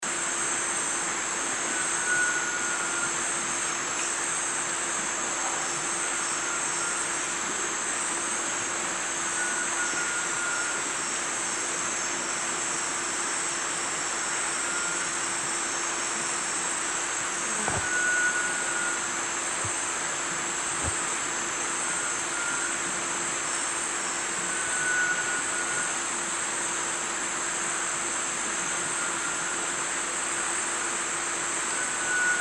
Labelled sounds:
Sunbittern (Eurypyga helias)
- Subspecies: helias